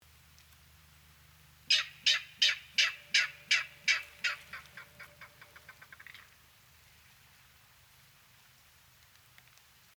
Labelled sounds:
King Rail (Rallus elegans)
- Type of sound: call
- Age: adult
- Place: Occoquan Bay NWR, Prince William County, Virginia, United States
- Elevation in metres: 0
- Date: 2019-12-24 16:00
- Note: About 10m away in marsh vegetation. Heard first and then used playback to confirm species